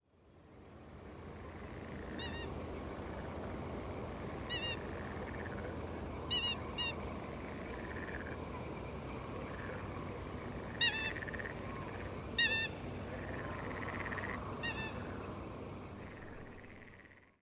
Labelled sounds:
Eurasian Coot (Fulica atra)
- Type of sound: nocturnal flight call
- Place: Sentina Natural Regional Reserve, San Benedetto del Tronto, AP, Italy
- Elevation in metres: 0
- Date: 2022-04-26 02:30